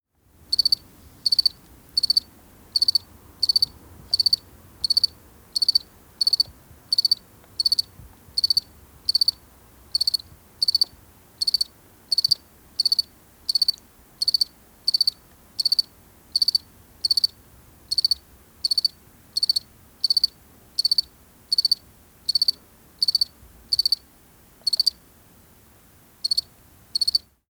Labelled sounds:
Field Cricket (Gryllus campestris)
- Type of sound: calling song
- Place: Cordes-sur-Ciel, Tarn, Occitanie, France
- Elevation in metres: 260
- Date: 2022-03-12 19:50
- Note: sd702 + mkh8070